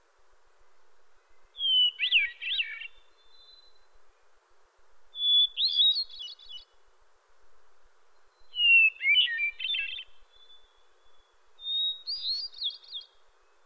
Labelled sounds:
Hermit Thrush (Catharus guttatus)
- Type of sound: song